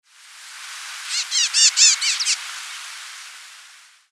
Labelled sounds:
Double-collared Seedeater (Sporophila caerulescens)
- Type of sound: song
- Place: Arroyo Saladillo, 25 de Mayo, Buenos Aires, Argentina
- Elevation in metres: 25
- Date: 2004-03-01